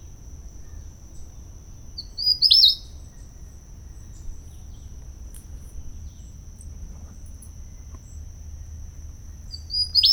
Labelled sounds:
Isthmian Wren (Cantorchilus elutus)
- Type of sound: song